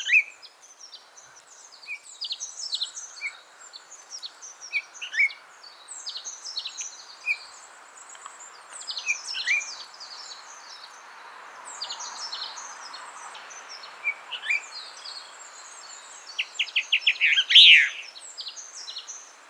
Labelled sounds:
Tenerife Blue Chaffinch (Fringilla teydea)